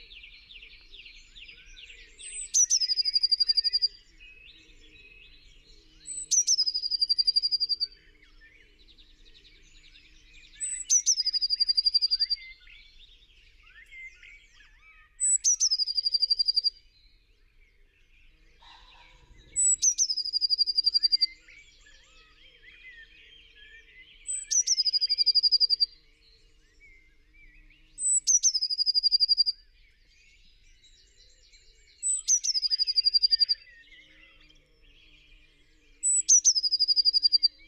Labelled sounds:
Eurasian Blue Tit (Cyanistes caeruleus)